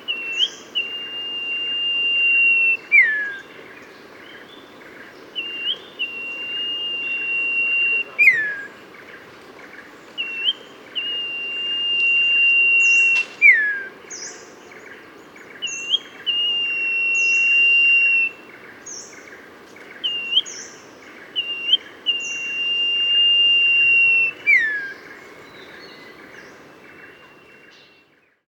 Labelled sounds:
Common Iora (Aegithina tiphia)
- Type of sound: song